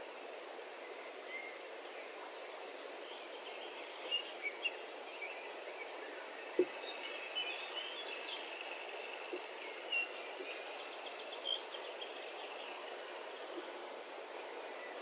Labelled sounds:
Dunnock (Prunella modularis)
- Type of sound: call